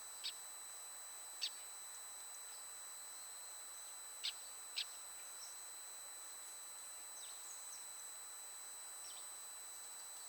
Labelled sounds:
Eurasian Tree Sparrow (Passer montanus)
- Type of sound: call, flight call
- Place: Hov, Uppsala, Uppsala län, Sweden
- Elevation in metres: 30
- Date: 2019-09-25 11:30